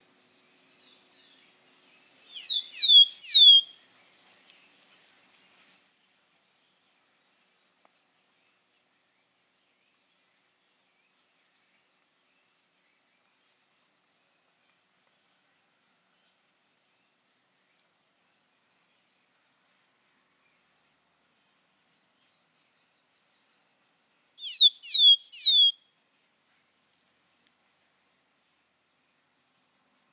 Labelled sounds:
Carib Grackle (Quiscalus lugubris)
- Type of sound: call
- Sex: male
- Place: Castries, St Lucia
- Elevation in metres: 20
- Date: 2005-07-12 12:30
- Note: display call